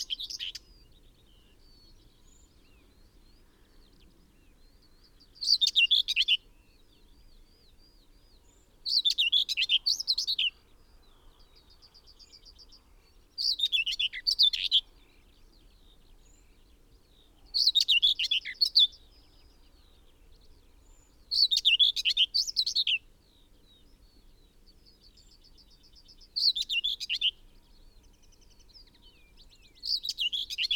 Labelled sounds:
Common Whitethroat (Curruca communis)
- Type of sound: song